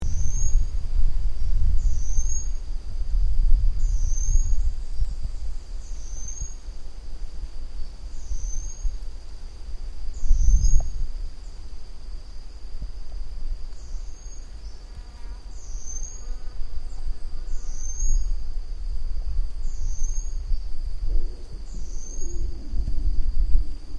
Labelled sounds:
Taliabu Bush Warbler (Locustella portenta)
- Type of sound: song
- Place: North Taliabu, Kepulauan Sula, North Maluku, Indonesia
- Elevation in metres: 800
- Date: 2009-11-08 08:00